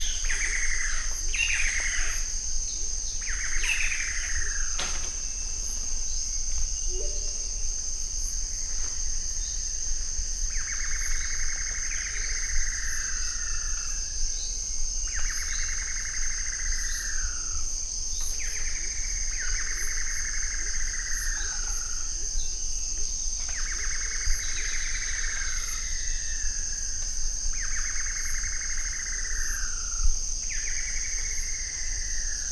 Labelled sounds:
Common Paradise Kingfisher (Tanysiptera galatea)
- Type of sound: song
- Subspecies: obiensis
- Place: Obi, Indonesia
- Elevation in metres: 30
- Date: 2016-10-01